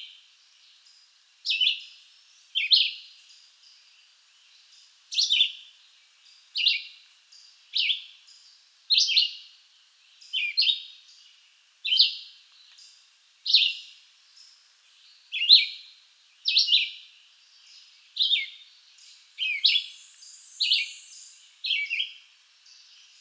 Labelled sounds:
Red-eyed Vireo (Vireo olivaceus)
- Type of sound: song